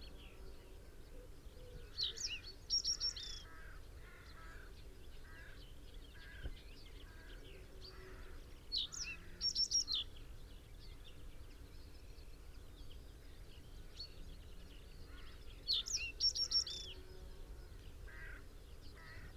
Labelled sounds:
Common Reed Bunting (Emberiza schoeniclus)
- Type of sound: song